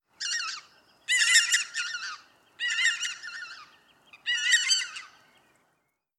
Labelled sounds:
Lesser White-fronted Goose (Anser erythropus)
- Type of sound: call
- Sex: male
- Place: Ammarnas, Swedish Lapland, Sweden
- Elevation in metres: 420
- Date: 2020-05-31 22:00
- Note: Pre-breeding staging area